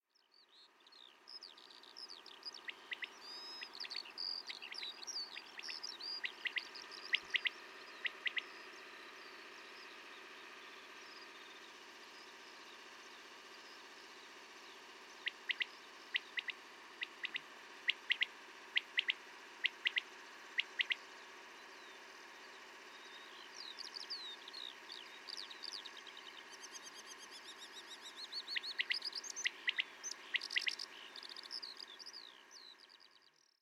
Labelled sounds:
Common Quail (Coturnix coturnix)
- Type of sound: song
- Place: Jaunay-Clan (Vienne), France
- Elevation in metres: 104
- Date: 2003-05-30 18:00